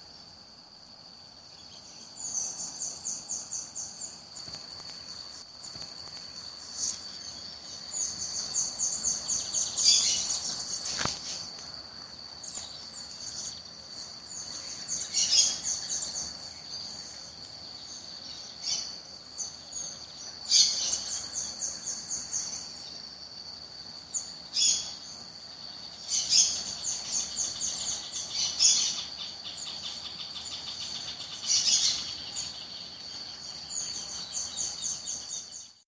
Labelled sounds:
Planalto Foliage-gleaner (Syndactyla dimidiata)
- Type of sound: song